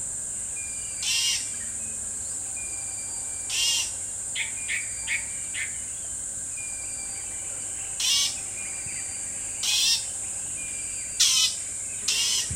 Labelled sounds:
Fork-tailed Drongo (Dicrurus adsimilis)
- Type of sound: song